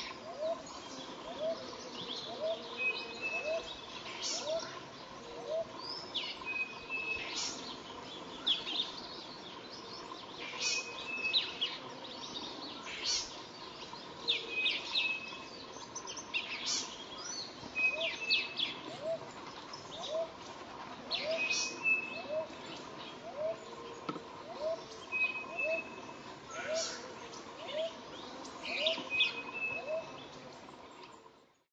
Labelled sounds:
Ecuadorian Ground Dove (Columbina buckleyi)
- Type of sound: song